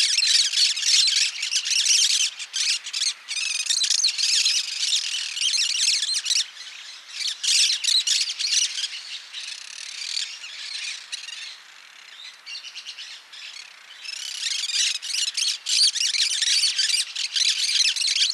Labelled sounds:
Cliff Parakeet (Myiopsitta luchsi)